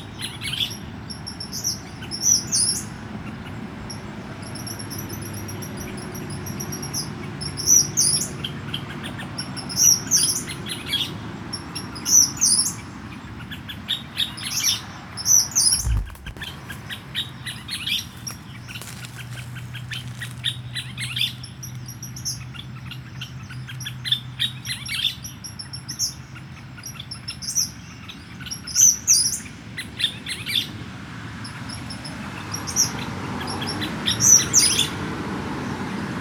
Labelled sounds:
Eastern Kingbird (Tyrannus tyrannus)